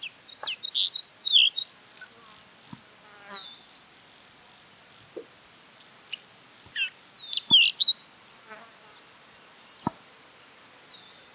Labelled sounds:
Sabota Lark (Calendulauda sabota)
- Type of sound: song
- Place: Klerksdorp, Southern DC, North West, South Africa
- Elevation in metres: 1500
- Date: 2019-02-05 08:00
- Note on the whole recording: Singing from top of tree